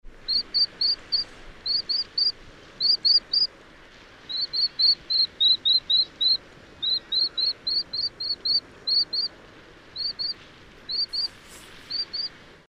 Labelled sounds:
Sandwich Tern (Thalasseus sandvicensis)
- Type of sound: begging call
- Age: juvenile
- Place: Gmina Stegna, Nowy Dwór Gdański County, Pomeranian Voivodeship, Poland
- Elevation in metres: 0
- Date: 2015-09-20 14:00
- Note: Freely flying fledgling